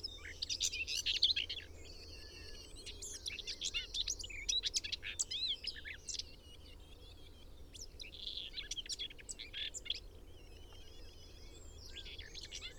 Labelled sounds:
Common Whitethroat (Curruca communis)
- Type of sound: song